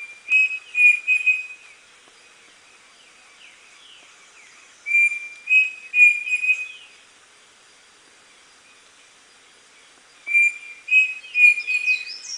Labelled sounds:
Pavonine Cuckoo (Dromococcyx pavoninus)
- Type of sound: song